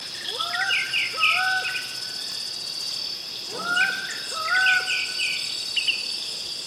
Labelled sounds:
Laughing Falcon (Herpetotheres cachinnans)
- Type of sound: song
- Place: Campamento La Trampa, Tachira, Venezuela
- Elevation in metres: 1000
- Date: 2000-08-01 18:00
- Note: (Archiv. tape 114 side B track 34 seq. A)